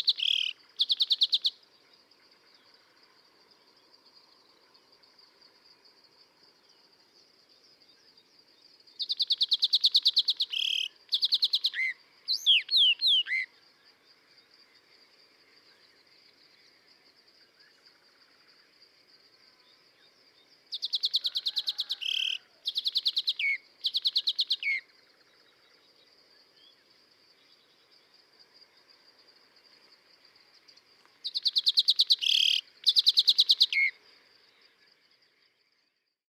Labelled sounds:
Littoral Rock Thrush (Monticola imerina)
- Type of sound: song